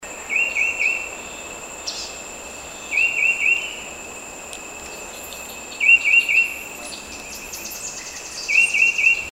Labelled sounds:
Green Shrike-Vireo (Vireolanius pulchellus)
- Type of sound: song
- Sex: female
- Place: Carara National Park, Puntarenas Province, Costa Rica
- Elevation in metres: 20
- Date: 2014-01-19 10:00
- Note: not 100% sure as it was not seen